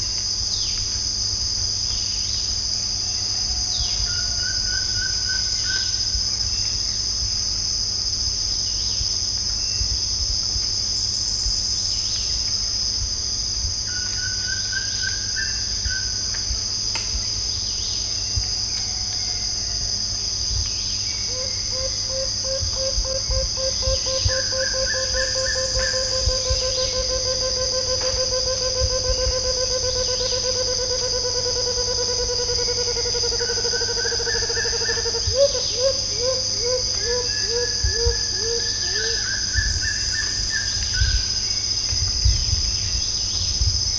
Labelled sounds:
Striated Antthrush (Chamaeza nobilis)
- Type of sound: call